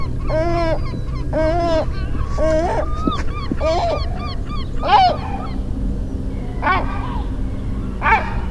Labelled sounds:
Great Black-backed Gull (Larus marinus)
- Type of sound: call
- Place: Le Lenigo (near Le Croisic), Loire-Atlantique, Pays de la Loire, France
- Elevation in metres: 0
- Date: 2016-07-30 08:30
- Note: Recorded with Tascam DR05 and amplified parabole Wildtronics, mono model - Normalized with Audacity - 44 - LE CROISIC, port - Sea side, flying - 01/08/2016 8h33 AM